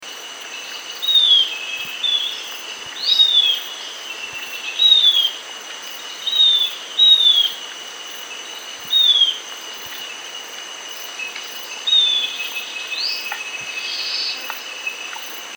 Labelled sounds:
Red-fronted Antpecker (Parmoptila rubrifrons)
- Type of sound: call
- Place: Ankasa NR, Ghana
- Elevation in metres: 100
- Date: 2016-04-12